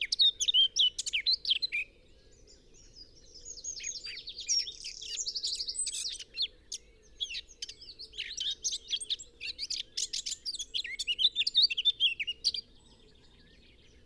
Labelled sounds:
Eurasian Blackcap (Sylvia atricapilla)
- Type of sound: song